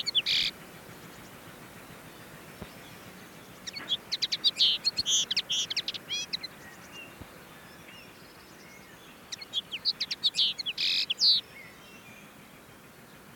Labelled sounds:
Common Linnet (Linaria cannabina)
- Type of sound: song